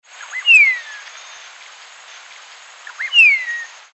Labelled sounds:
Scarlet-headed Blackbird (Amblyramphus holosericeus)
- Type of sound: song
- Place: Estancia San Juan Poriahu, Corrientes, Argentina
- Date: 1999-03-26